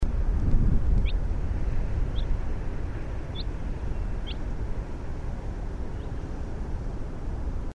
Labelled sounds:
Barn Swallow (Hirundo rustica)
- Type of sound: nocturnal flight call
- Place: Nationalparkzentrum Wattenmeer (near Cuxhaven), Niedersachsen, Germany
- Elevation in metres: 10
- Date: 2024-03-27 02:45